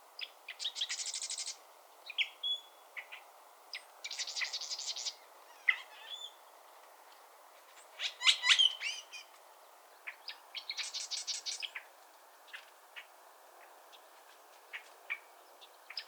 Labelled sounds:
Great-tailed Grackle (Quiscalus mexicanus)